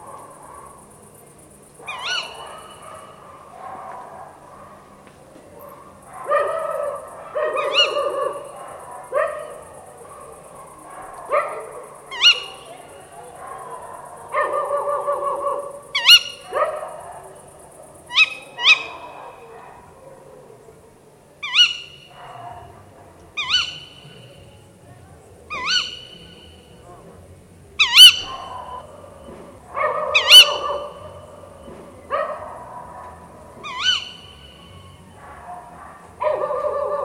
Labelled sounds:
Tawny Owl (Strix aluco)
- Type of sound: call